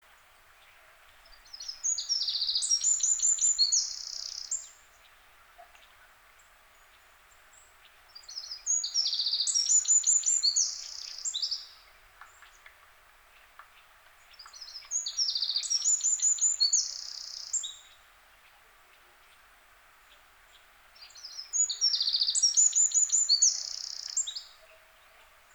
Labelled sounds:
Eurasian Wren (Troglodytes troglodytes)
- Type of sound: song, autumnal song
- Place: Gmina Iłowo-Osada (near Iłowo-Osada), Działdowo County, Warmian-Masurian Voivodeship, Poland
- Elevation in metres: 140
- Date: 2013-11-24 08:30